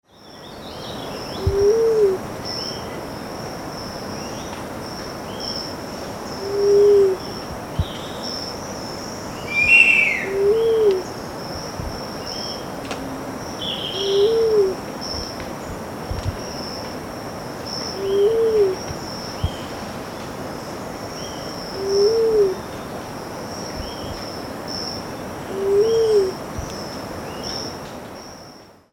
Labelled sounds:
White-throated Quail-Dove (Zentrygon frenata)
- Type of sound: song
- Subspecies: bourcieri
- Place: Carchi: Chilma, Ecuador
- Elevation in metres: 1850
- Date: 2002-02-05 09:00